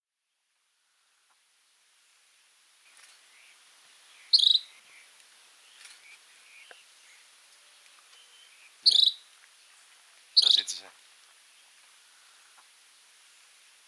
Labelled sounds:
Grey Kingbird (Tyrannus dominicensis)
- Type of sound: call
- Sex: female, male
- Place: Newport, Curaçao, Netherlands
- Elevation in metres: 10
- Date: 2019-05-16 07:00